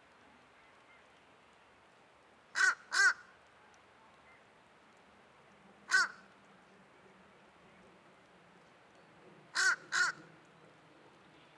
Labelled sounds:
Fish Crow (Corvus ossifragus)